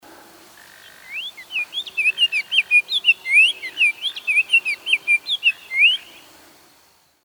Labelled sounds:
Cinnamon Tanager (Schistochlamys ruficapillus)
- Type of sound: song
- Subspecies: ruficapillus
- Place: Parque Nacional da Serra do Cipó, Minas Gerais State, Brazil
- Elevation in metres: 1200
- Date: 2002-10-29 05:16
- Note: Cerrado on rocky hillside